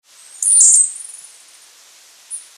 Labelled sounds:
Uniform Finch (Haplospiza unicolor)
- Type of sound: song
- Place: PN Itatiaia, Rio de Janeiro, Brazil
- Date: 2000-07-20